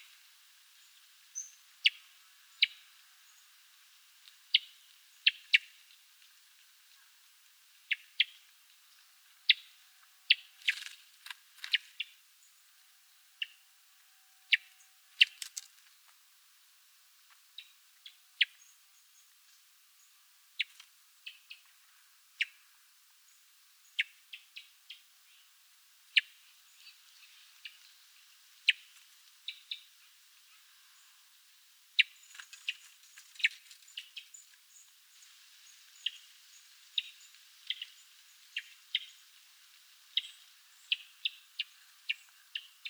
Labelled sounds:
Hermit Thrush (Catharus guttatus)
- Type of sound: call